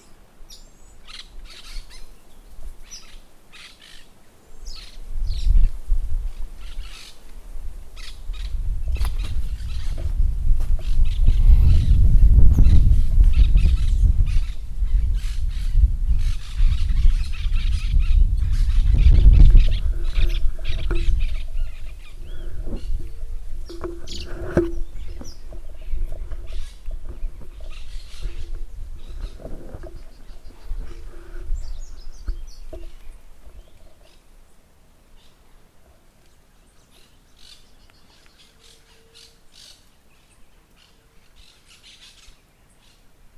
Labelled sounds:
Brown-throated Parakeet (Eupsittula pertinax)
- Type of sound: flight call